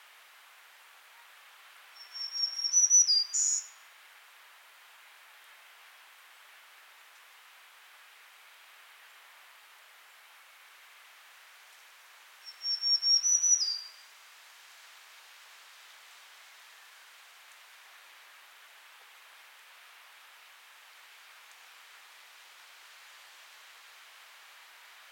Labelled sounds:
Black-throated Green Warbler (Setophaga virens)
- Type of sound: song